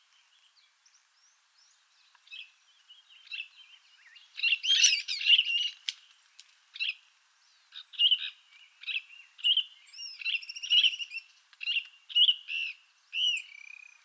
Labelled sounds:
Dusky-capped Flycatcher (Myiarchus tuberculifer)